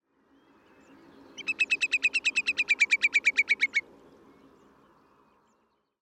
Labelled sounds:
Eurasian Whimbrel (Numenius phaeopus)
- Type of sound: call
- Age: adult
- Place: L'Aiguillon-la-Presqu'ile, Vendée, Pays de la Loire, France
- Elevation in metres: 0
- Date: 2023-04-27 13:51